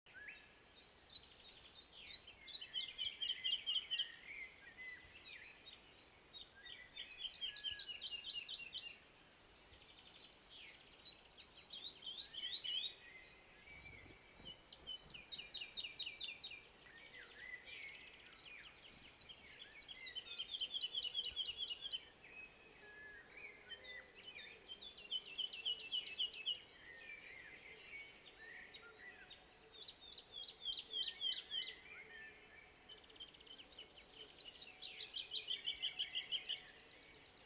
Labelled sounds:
Woodlark (Lullula arborea)
- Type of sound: song
- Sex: male
- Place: Merishausen, Schaffhausen, Schaffhausen, Switzerland
- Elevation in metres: 800
- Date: 2021-05-28 05:30
- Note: 1 male singing on treetop of a pine